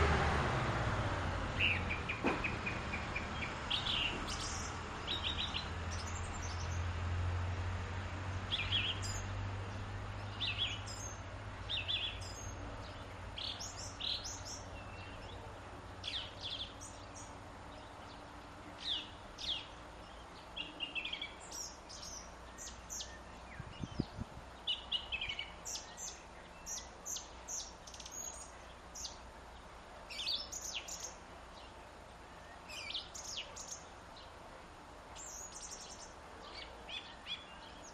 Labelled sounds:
Song Thrush (Turdus philomelos)
- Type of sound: song